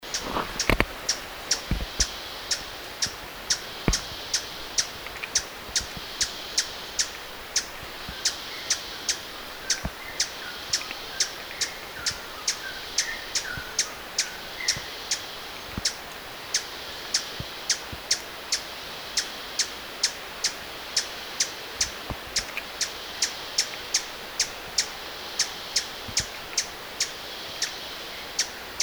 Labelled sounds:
Rufous-tailed Hummingbird (Amazilia tzacatl)
- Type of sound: alarm call
- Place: Santa Cruz de Yojoa, Santa Cruz de Yojoa, Departamento de Cortés (Ecofinca Luna del Puente), Honduras
- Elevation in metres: 650
- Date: 2019-08-03 14:00
- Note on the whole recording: Colibrí atendio el llamado de un play back de Glaucidium brasilianum. sendero Ixchel. Grabado con OLYMPUS LS P4